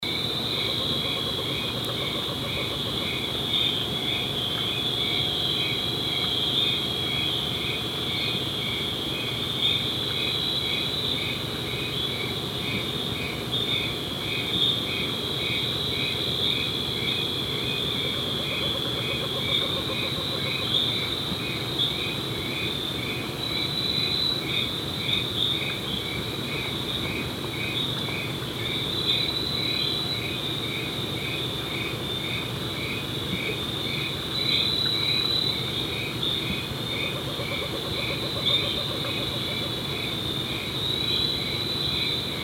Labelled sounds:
Cinnamon Screech Owl (Megascops petersoni)
- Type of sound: song
- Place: Zamora-Chinchipe: Chinapinza at 1700 m, Ecuador
- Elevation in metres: 1700
- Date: 1990-09-11